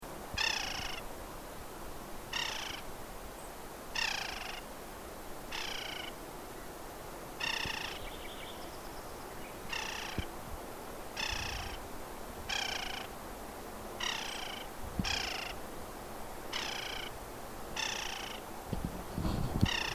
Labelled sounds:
Williamson's Sapsucker (Sphyrapicus thyroideus)
- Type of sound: begging call
- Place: West Fork-Mt Baldy Trail, Apache National Forest, Apache County, Arizona, United States
- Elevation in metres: 2800
- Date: 2017-07-08 12:18